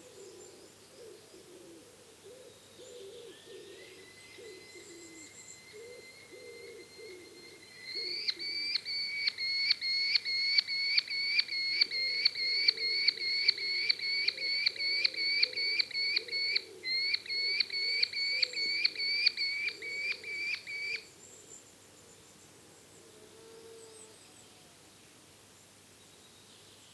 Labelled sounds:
Merlin (Falco columbarius)
- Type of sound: begging call